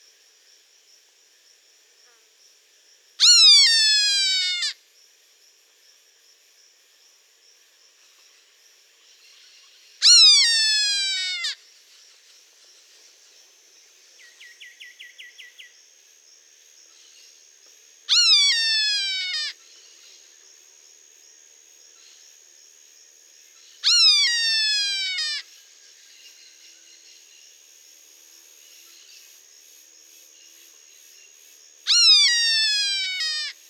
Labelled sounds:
Slender-billed Kite (Helicolestes hamatus)
- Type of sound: call